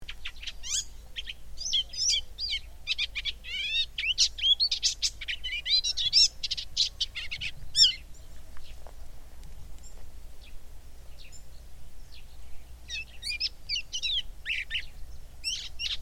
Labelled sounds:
Icterine Warbler (Hippolais icterina)
- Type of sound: song
- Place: Bugisi, Shinyanga region, Tanzania
- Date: 2008-02-17